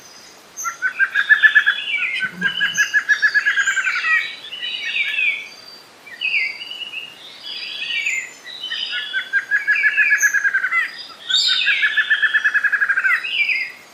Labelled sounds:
Chestnut-backed Antshrike (Thamnophilus palliatus)
- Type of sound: song
- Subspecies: palliatus
- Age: adult
- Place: ESEC de Murici, Murici-AL, Alagoas, Brazil
- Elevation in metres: 600
- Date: 2022-01-12 6:01